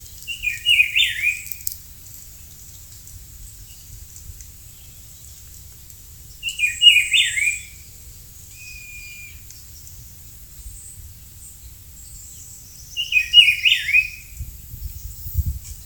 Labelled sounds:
Rufous-browed Peppershrike (Cyclarhis gujanensis)
- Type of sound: song
- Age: adult
- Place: Mariato District (near Flores Nuevo), Veraguas Province, Panama
- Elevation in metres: 220
- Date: 2021-03-11 12:30